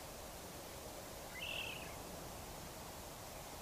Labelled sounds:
Water Rail (Rallus aquaticus)
- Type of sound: nocturnal flight call
- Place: Pléhédel, Côtes-d'Armor, Bretagne, France
- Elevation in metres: 90
- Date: 2023-01-23 01:00